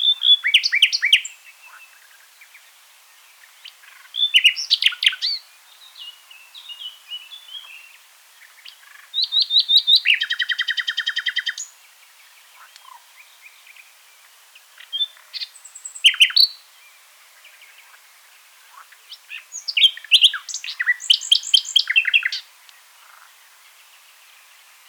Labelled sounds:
Common Nightingale (Luscinia megarhynchos)
- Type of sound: song